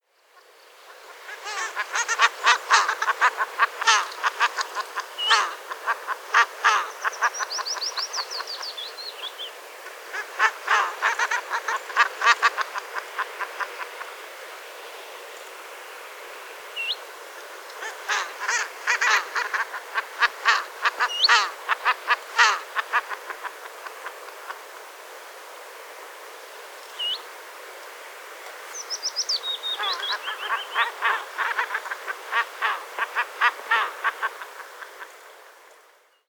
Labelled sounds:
Long-tailed Duck (Clangula hyemalis)
- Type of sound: call
- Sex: female
- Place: Oppdal, Sør-Trøndelag, Norway
- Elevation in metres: 1100
- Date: 2015-06-30 06:30
- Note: Two females together